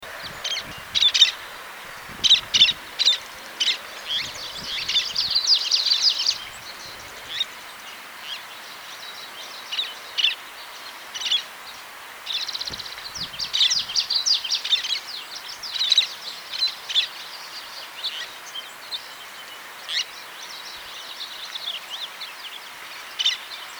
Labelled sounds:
Least Tern (Sternula antillarum)
- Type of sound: flight call
- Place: San Joquin Wildlife Sanctuary, Irvine, Orange County, California, United States
- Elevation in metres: 10
- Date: 2015-05-17 10:50